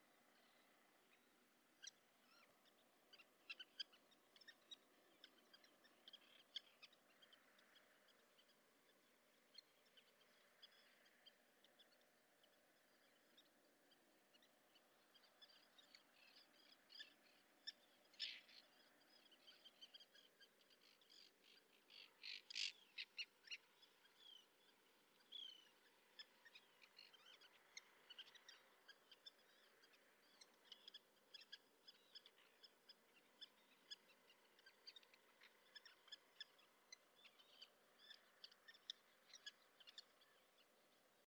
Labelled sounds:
Common Tern (Sterna hirundo)
- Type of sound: call